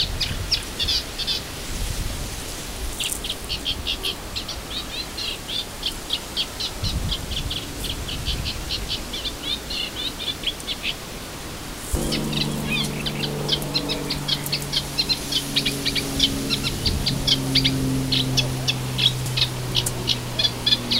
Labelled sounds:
Eurasian Reed Warbler (Acrocephalus scirpaceus)
- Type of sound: song